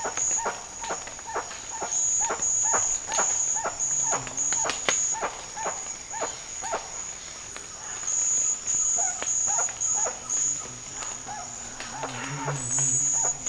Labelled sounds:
Spix's Guan (Penelope jacquacu)
- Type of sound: call